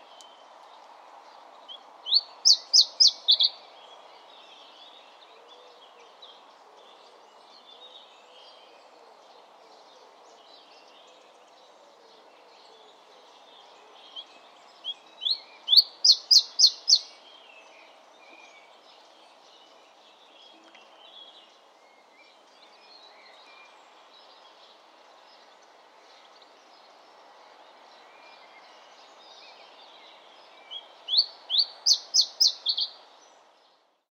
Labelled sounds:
Iberian Chiffchaff (Phylloscopus ibericus)
- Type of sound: subsong